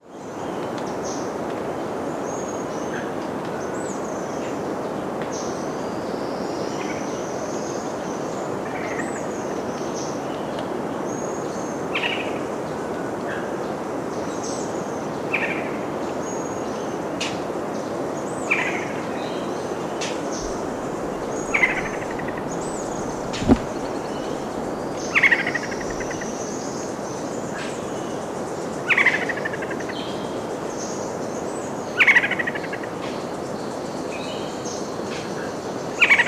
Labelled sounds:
Golden-headed Quetzal (Pharomachrus auriceps)
- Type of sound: call
- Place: Huila, San Agustín, Reserva Los Yalcones, Cerca a la casa de la Reserva, Colombia
- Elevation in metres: 2500
- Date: 2005-08-20